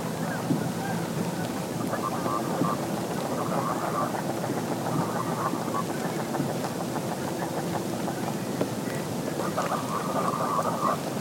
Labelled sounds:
Common Merganser (Mergus merganser)
- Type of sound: males displaying to a female